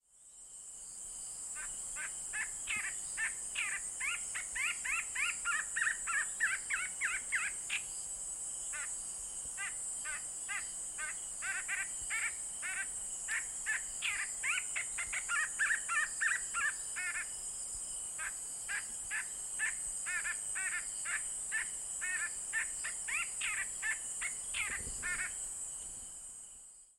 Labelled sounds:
Terrestrial Brownbul (Phyllastrephus terrestris)
- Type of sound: call
- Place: Bushbuckridge (near Sabie Park), Ehlanzeni, Mpumalanga, South Africa
- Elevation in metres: 320
- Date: 2017-03-29 18:00
- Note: Calling at dusk; not seen